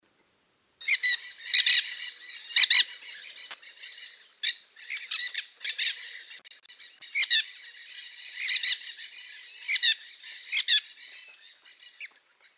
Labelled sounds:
Dusky-headed Parakeet (Aratinga weddellii)
- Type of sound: call
- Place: Humaitá, AM. Sítio Boa Fé, Brazil
- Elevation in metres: 80
- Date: 2003-03-26
- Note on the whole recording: Large flock in trees beside the road and then taking flight